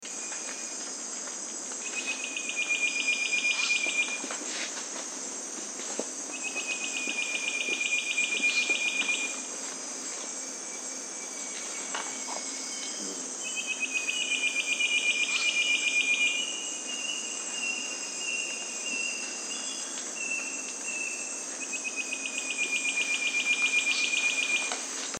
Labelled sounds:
Ochre-collared Monarch (Arses insularis)
- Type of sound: song
- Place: Nimbokrang, Papua, Indonesia
- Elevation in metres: 70
- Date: 2014-07-26 03:28